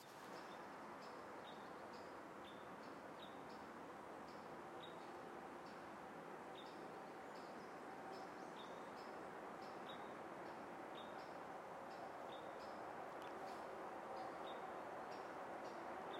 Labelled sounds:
Red Crossbill (Loxia curvirostra)
- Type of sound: call
- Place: Lübeck, Holstein, Germany
- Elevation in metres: 70
- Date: 2017-10-19 11:00
- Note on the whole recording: Parrot or Common Crossbill - Kiefern- o. Fichten-Kreuzschnabel